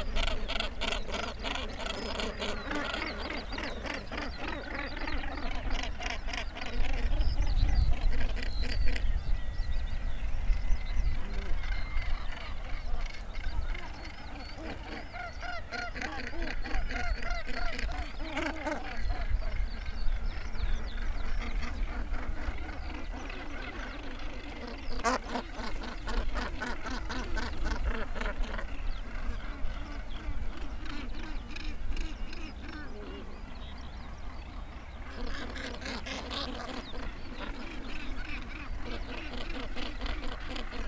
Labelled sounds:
Northern Gannet (Morus bassanus)